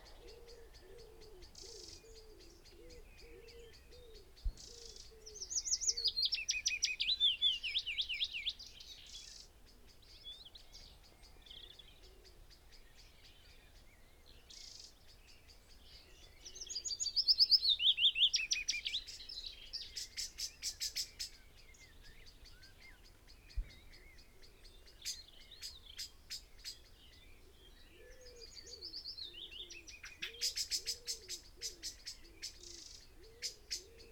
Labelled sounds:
Willow Warbler (Phylloscopus trochilus)
- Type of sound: song